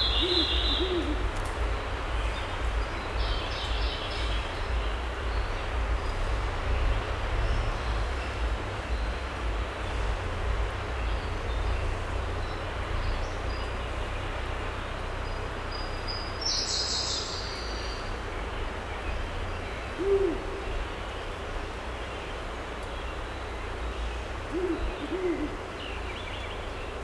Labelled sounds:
Ural Owl (Strix uralensis)